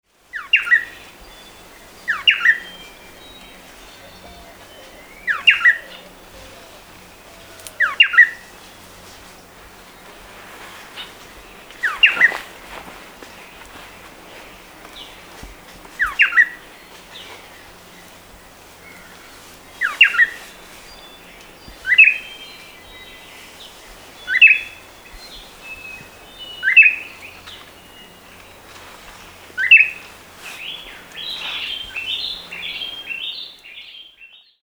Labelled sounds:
Grey-breasted Wood Wren (Henicorhina leucophrys)
- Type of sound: song
- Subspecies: composita
- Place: Cusuco National Park, Honduras
- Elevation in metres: 1594
- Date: 2012-07-06 07:00